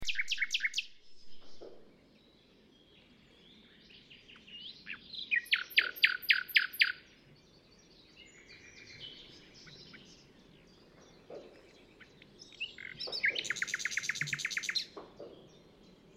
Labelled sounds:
Common Nightingale (Luscinia megarhynchos)
- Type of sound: song
- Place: Fingringhoe Wick, United Kingdom
- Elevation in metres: 10
- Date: 2018-05-12 11:00